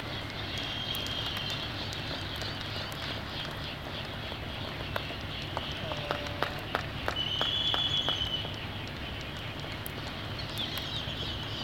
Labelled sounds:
Laysan Albatross (Phoebastria immutabilis)